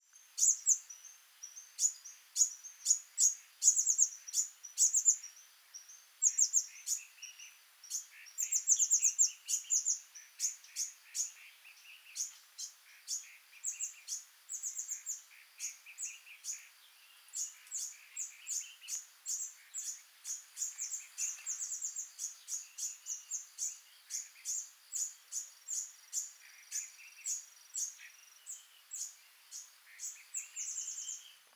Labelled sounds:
Black-throated Sunbird (Aethopyga saturata)
- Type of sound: call
- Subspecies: petersi
- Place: Phôngsali (track west of Phou Fa), Phongsali, Laos
- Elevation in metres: 1400
- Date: 2023-11-25 10:45